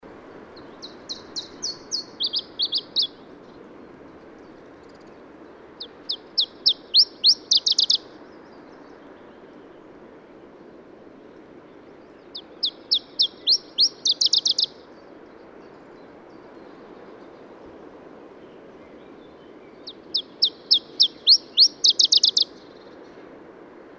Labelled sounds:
Iberian Chiffchaff (Phylloscopus ibericus)
- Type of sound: song
- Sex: male
- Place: Hundested, Spodsbjerg, sandlodden nr.20, Denmark
- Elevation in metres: 30
- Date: 2013-05-10 11:58